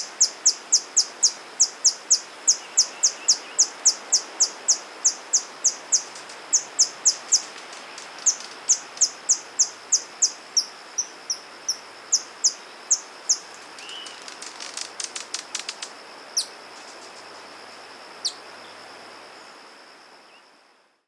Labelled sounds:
Rufous-tailed Hummingbird (Amazilia tzacatl)
- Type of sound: call